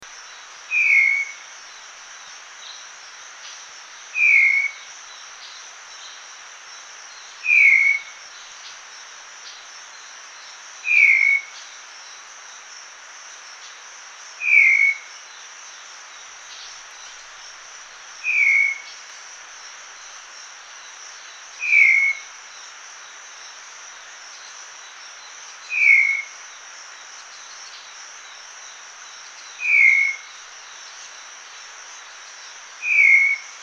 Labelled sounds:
Thyolo Alethe (Chamaetylas choloensis)
- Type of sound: song
- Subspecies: choloensis
- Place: Zomba Plateau, Southern Region, Malawi
- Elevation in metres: 1500
- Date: 2015-12-08 15:25
- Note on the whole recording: Seen in response to playback of XC365372, after which the bird came very close and sat on a vine singing. In a deep ravine with running water